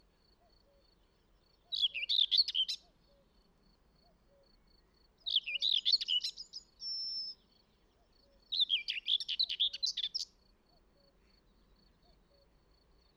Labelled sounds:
Common Whitethroat (Curruca communis)
- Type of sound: song
- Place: Unterwassermatten, Ortenaukreis, Baden-Württemberg, Germany
- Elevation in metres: 150
- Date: 2023-05-06 10:23